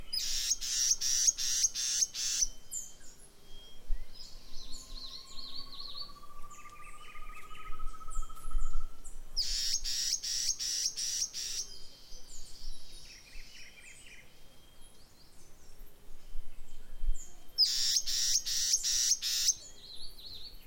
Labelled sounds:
Rufous-tailed Antbird (Drymophila genei)
- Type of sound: song
- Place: Serra dos Órgãos National Park - RJ, Brazil
- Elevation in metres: 1800
- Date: 2015-11-01 09:43